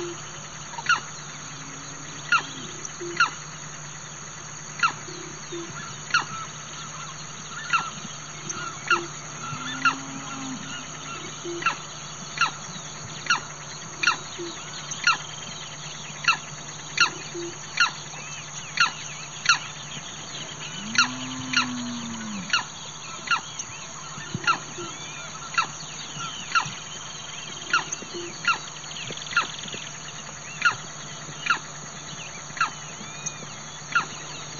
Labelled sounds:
Limpkin (Aramus guarauna)
- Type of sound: call